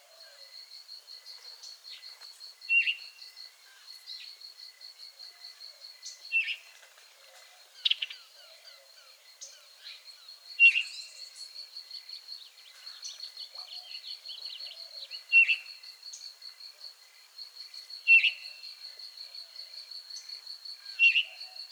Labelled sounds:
Summer Tanager (Piranga rubra)
- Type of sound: begging call, call
- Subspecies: cooperi
- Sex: male, uncertain
- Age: adult, juvenile
- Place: Leslie Canyon National Wildlife Refuge, Cochise County, Arizona, United States
- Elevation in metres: 1400
- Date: 2020-08-07 06:01
- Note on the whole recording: begging calls of fledged, begging, dependent juvenile; typical calls (few) are from adult male